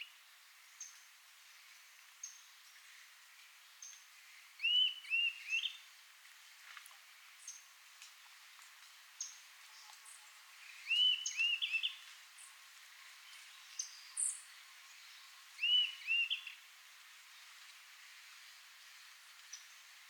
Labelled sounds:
Yungas Tyrannulet (Phyllomyias weedeni)